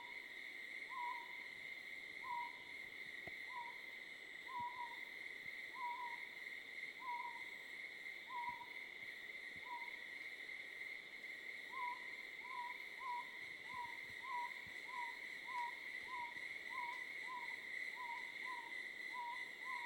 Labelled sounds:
Sao Tome Scops Owl (Otus hartlaubi)